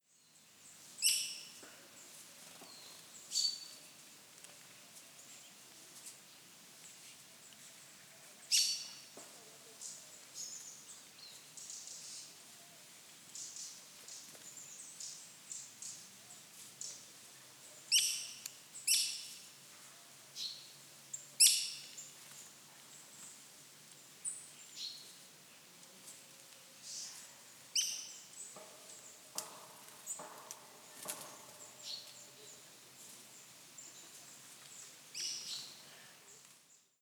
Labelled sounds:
Great Spotted Woodpecker (Dendrocopos major)
- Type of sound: call
- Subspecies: poelzami
- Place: Naharkhoran trail, Gorgan, Golestan Province, Iran
- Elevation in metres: 650
- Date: 2019-11-22 13:30